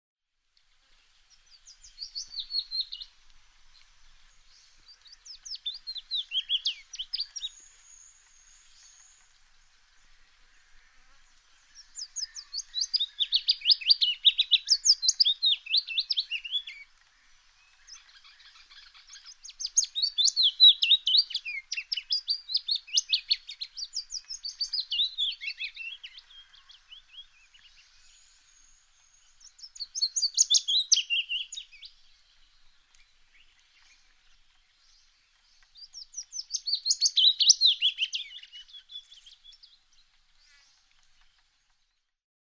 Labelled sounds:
Willow Warbler (Phylloscopus trochilus)
- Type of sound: song
- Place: Mole National Park, Ghana
- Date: 2022-03-18 09:00